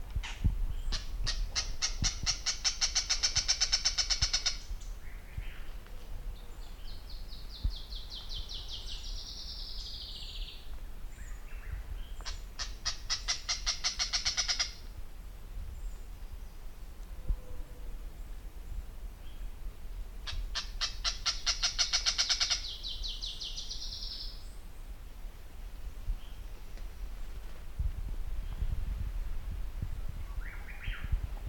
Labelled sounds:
Lineated Foliage-gleaner (Syndactyla subalaris)